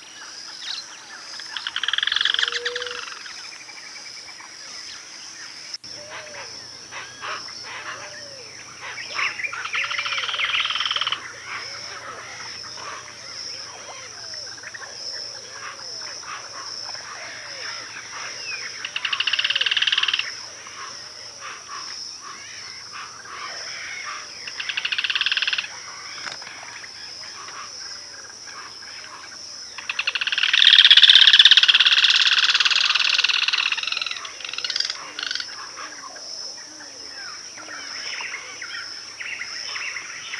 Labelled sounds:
Yellow-chinned Spinetail (Certhiaxis cinnamomeus)